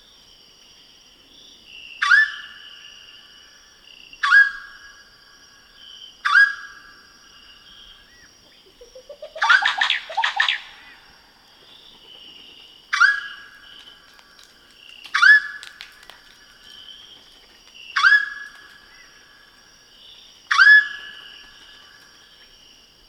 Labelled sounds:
Dusky-green Oropendola (Psarocolius atrovirens)